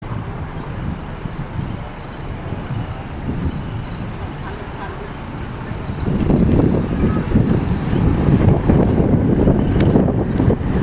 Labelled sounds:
House Swift (Apus nipalensis)
- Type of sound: flight call
- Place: Tambon Pak Nam Pran, Amphoe Pran Buri, Chang Wat Prachuap Khiri Khan, Thailand
- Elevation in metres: 0
- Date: 2016-01-22 09:00